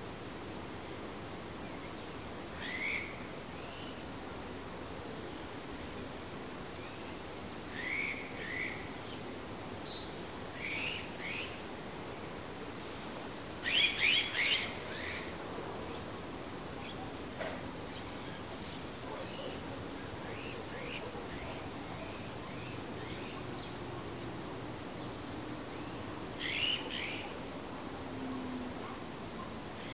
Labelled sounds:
Iberian Magpie (Cyanopica cooki)
- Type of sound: call